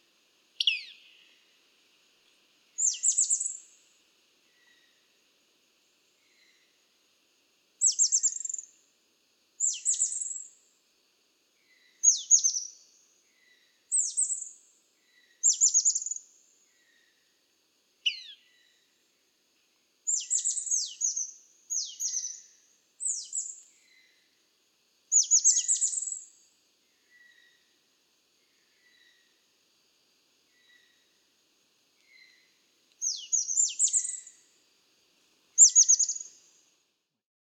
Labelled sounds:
White-throated Manakin (Corapipo gutturalis)
- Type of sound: song